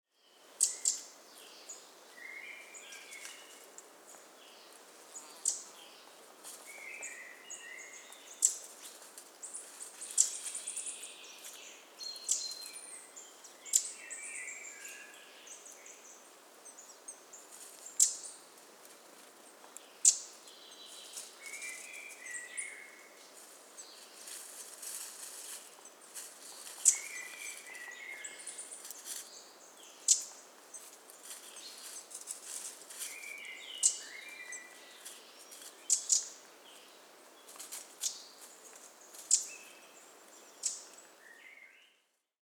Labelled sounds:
Eurasian Wren (Troglodytes troglodytes)
- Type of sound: call
- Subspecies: hyrcanus
- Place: Makarud, Mazandaran Province, Iran
- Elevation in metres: 1400
- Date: 2022-04-19 16:20